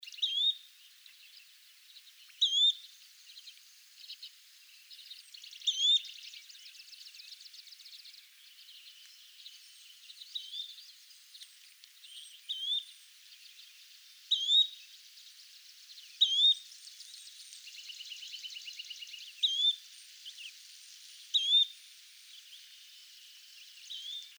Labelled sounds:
Yellow-bellied Flycatcher (Empidonax flaviventris)
- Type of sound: call
- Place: Luyben Mainline Access Road, Liard Highway, British Columbia, Canada
- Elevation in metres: 500
- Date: 2014-06-16 06:44
- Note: 5th recording of this individual; one of same birds as recorded yesterday, but natural vocalization this time